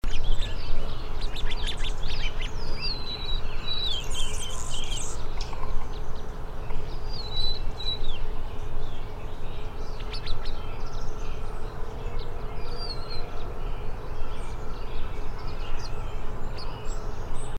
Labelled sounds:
Golden-crowned Sparrow (Zonotrichia atricapilla)
- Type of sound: Recorded on a Marantz PMD661 recorder using a Sennheiser ME66 microphone. playback-used:no